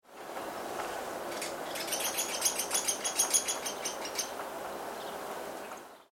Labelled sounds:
Downy Woodpecker (Dryobates pubescens)
- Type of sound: call
- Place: United States Dordt College Prairie, Sioux, Iowa, United States
- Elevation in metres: 440
- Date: 2012-12-24 11:50